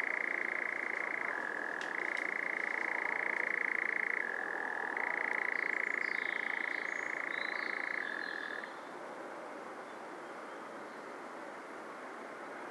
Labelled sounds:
European Nightjar (Caprimulgus europaeus)